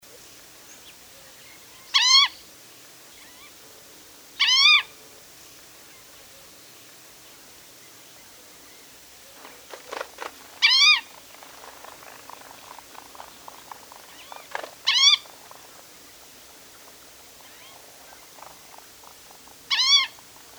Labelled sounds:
Green-tailed Towhee (Pipilo chlorurus)
- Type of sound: call, flight call
- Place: Chino Canyon access, Pima County, Arizona, United States
- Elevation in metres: 1100
- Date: 2022-02-09 08:52
- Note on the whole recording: it made an odd call in flight at 00:49 seconds